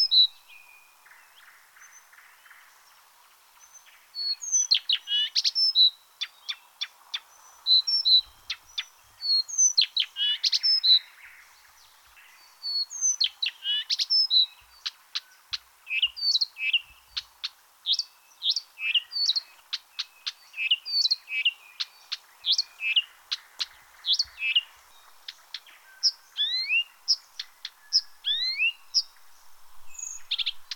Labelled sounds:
Blyth's Reed Warbler (Acrocephalus dumetorum)